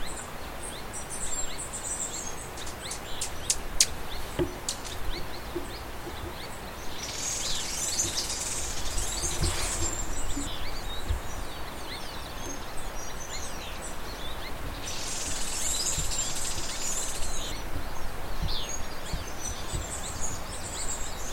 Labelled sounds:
Superciliaried Hemispingus (Thlypopsis superciliaris)
- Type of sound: song
- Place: Reserva Guaquira, Vereda Pueblo Nuevo, Ubaque, Cundinamarca, Colombia
- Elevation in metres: 2800
- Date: 2017-03-19 08:30
- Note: One individual heard on forest edge. Recording distance was probably 10 meters